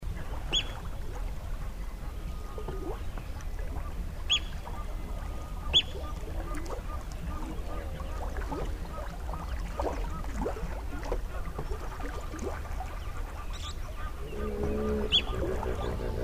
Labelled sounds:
White-crowned Lapwing (Vanellus albiceps)
- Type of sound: call
- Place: South Luangwa National Park Wamilombe, Zambia
- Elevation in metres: 510
- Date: 2007-07-16
- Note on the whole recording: Heavy wind affects recording